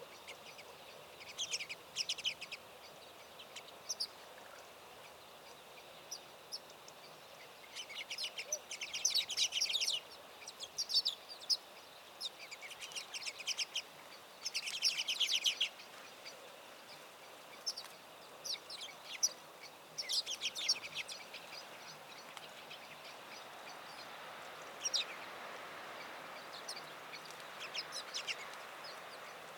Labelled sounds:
Spanish Sparrow (Passer hispaniolensis)
- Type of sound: call